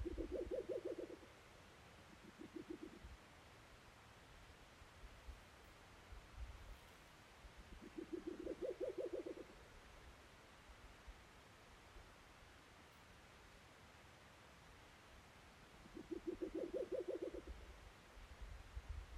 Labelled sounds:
Tawny-browed Owl (Pulsatrix koeniswaldiana)